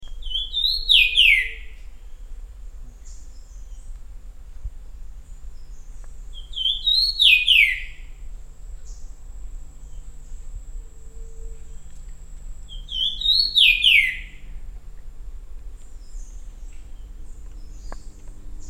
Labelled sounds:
Sumichrast's Wren (Hylorchilus sumichrasti)
- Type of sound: song
- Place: Mexico, Oaxaca Presa Cerro de Oro
- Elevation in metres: 100
- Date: 2012-03-06